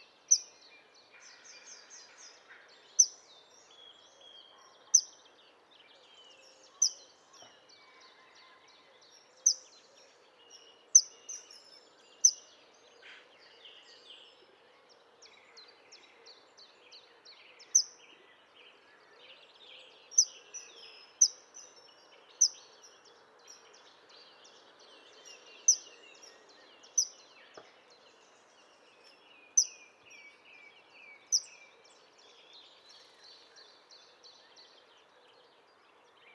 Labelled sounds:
Common Kingfisher (Alcedo atthis)
- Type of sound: call